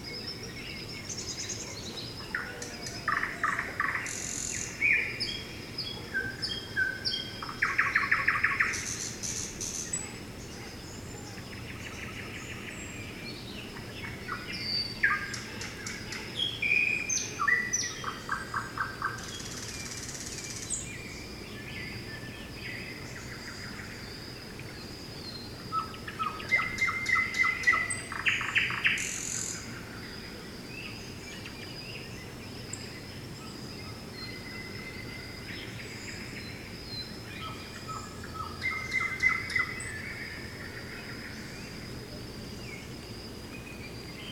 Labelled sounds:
Thrush Nightingale (Luscinia luscinia)
- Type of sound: song